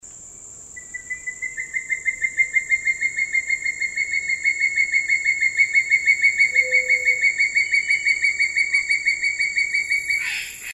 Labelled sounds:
Great Black Hawk (Buteogallus urubitinga)
- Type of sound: call
- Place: Madre de Dios, Pantiacolla, Peru
- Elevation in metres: 450
- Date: 2010-10-15 09:00